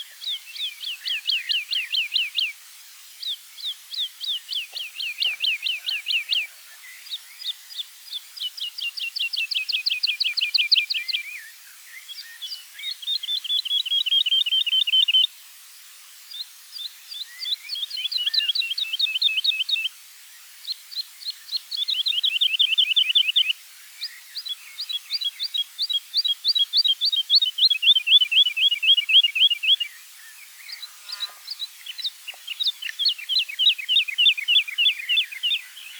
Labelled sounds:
Woodlark (Lullula arborea)
- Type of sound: song